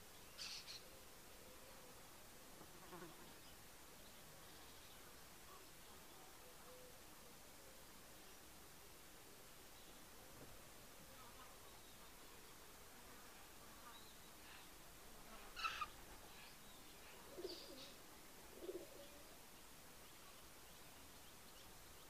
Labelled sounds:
Lesser Kestrel (Falco naumanni)